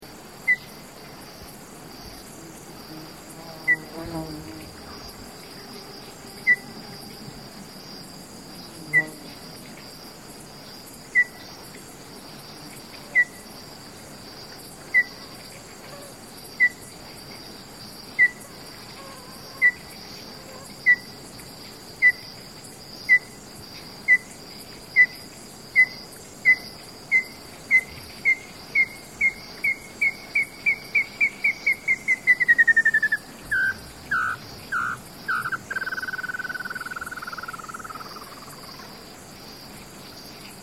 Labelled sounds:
Small-billed Tinamou (Crypturellus parvirostris)
- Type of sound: song
- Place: Flor d'Oro, Noel Kempff Mercado NP, Santa Cruz, Bolivia
- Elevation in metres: 200
- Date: 1993-04-07 18:25